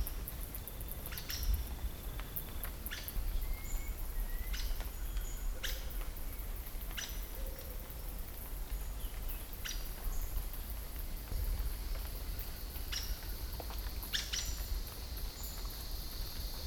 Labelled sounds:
Saffron Toucanet (Pteroglossus bailloni)
- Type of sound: song